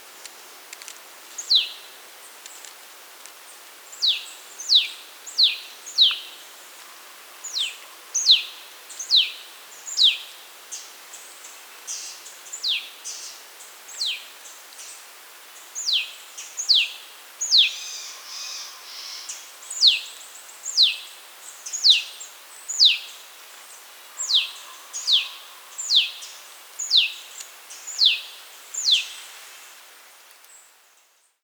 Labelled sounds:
Hutton's Vireo (Vireo huttoni)
- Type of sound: song